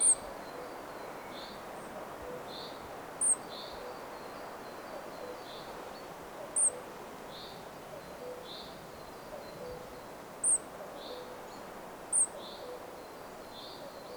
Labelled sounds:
Common Firecrest (Regulus ignicapilla)
- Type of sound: begging call